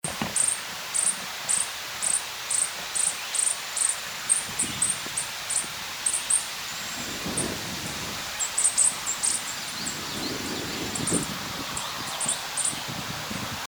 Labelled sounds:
Chipping Sparrow (Spizella passerina)
- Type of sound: begging call
- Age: juvenile
- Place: Tama (near Burlington), Des Moines, Iowa, United States
- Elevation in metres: 220
- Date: 2018-07-26 11:30
- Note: About 30ft away on edge of deciduous forest. Waiting to be fed by nearby adults